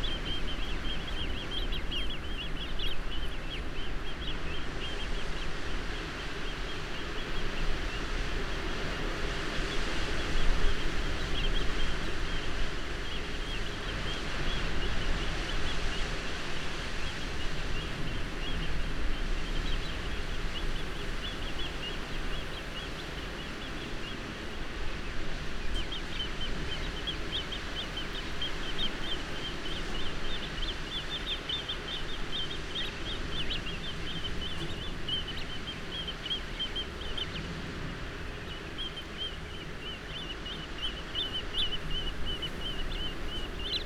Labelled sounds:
Great Crested Grebe (Podiceps cristatus)
- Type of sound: call